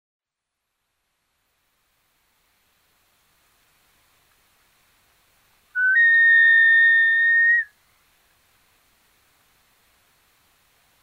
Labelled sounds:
Chaco Eagle (Buteogallus coronatus)
- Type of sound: call
- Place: Bajos Submeridionales (Monte de La Viruela y Canal Parana)_Los Amores_Santa Fe, Argentina